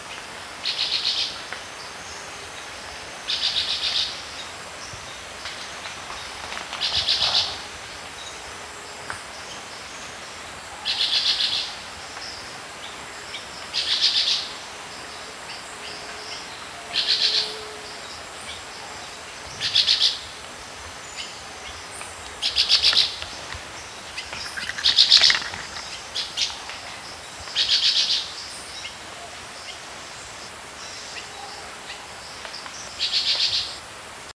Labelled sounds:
Chestnut-bellied Euphonia (Euphonia pectoralis)
- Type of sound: call